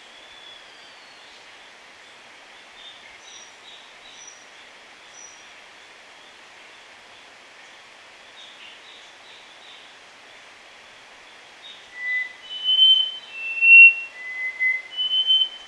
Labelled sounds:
Chestnut-breasted Wren (Cyphorhinus thoracicus)
- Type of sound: song